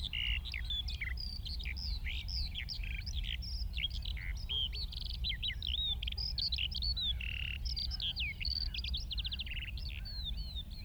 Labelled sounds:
Eurasian Skylark (Alauda arvensis)